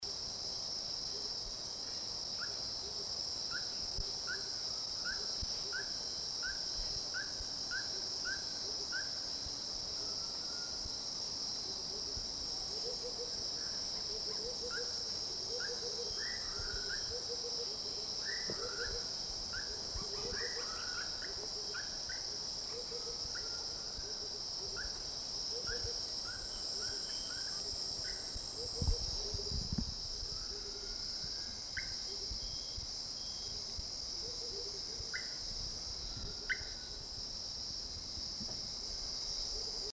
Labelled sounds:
Short-tailed Nighthawk (Lurocalis semitorquatus)
- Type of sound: call
- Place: 30km SE San Lorenzo, Esmeraldas, Ecuador
- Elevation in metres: 120
- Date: 1997-07-24 05:50
- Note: Natural calls ('tweep', 're-wur?' and 'pow-pow') from birds flying over canopy (and perched?) of moderately-disturbed tropical forest